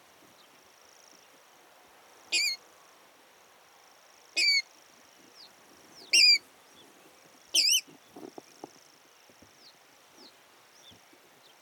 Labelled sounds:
Water Rail (Rallus aquaticus)
- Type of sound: alarm call